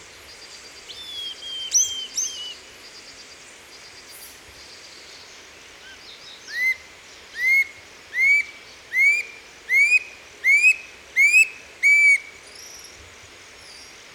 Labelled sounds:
Grey-hooded Attila (Attila rufus)
- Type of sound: song